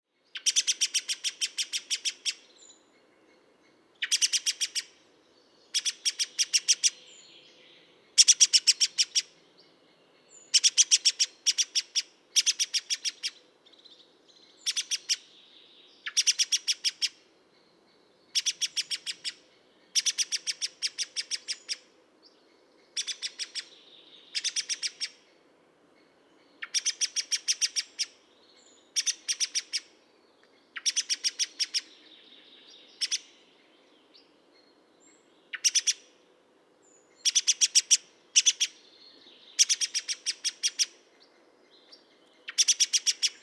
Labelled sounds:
Song Thrush (Turdus philomelos)
- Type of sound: alarm call
- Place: Spethult, Fagersanna Västergötland, Sweden
- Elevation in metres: 120
- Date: 2017-06-21 19:25